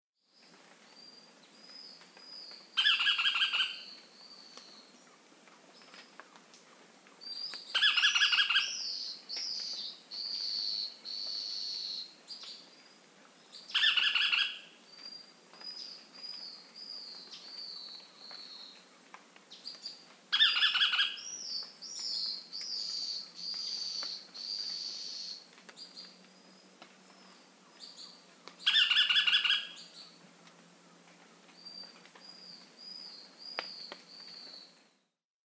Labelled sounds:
White-eyed Foliage-gleaner (Automolus leucophthalmus)
- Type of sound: song
- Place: Ubatuba, SP. Folha Seca, Brazil
- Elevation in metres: 10
- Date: 2011-07-14 08:00